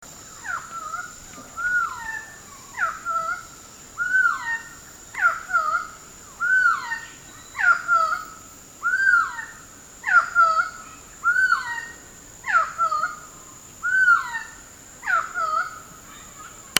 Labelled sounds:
New Guinea Friarbird (Philemon novaeguineae)
- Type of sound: call
- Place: Madang, Madang, Madang Province, Papua New Guinea
- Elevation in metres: 10
- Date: 2011-07-30 09:30
- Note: Single bird in on exposed branch in tree at 4 metres